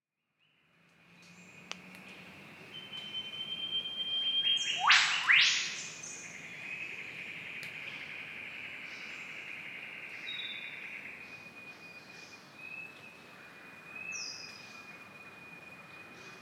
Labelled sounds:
Eastern Whipbird (Psophodes olivaceus)
- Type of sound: song
- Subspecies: lateralis
- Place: Mt Lewis, Queensland, Australia
- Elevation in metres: 550
- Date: 2017-01-19 09:30